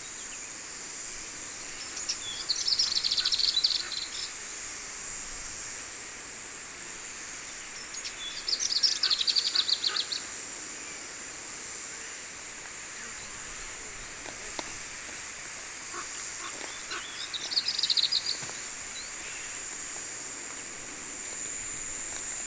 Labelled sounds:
Marmora's Warbler (Curruca sarda)
- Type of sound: song